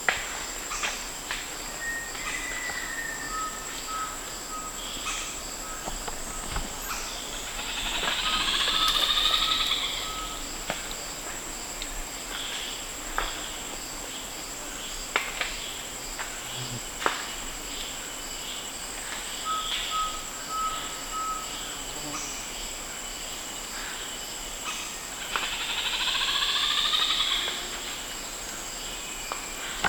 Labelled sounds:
Bolivian Recurvebill (Syndactyla striata)
- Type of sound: song